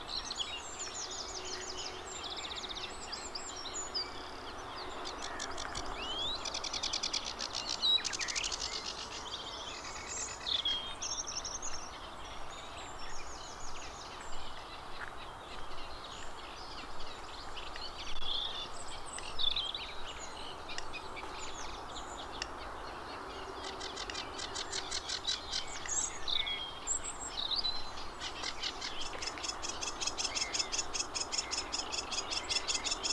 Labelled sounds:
Sedge Warbler (Acrocephalus schoenobaenus)
- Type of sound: song